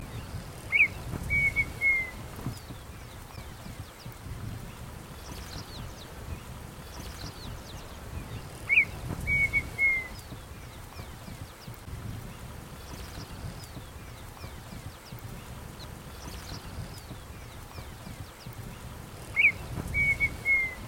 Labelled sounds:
Red-winged Tinamou (Rhynchotus rufescens)
- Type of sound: song
- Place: Bom Jesus, Rio Grande do Sul, Brazil
- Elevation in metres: 1000
- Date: 2013-11-09 13:30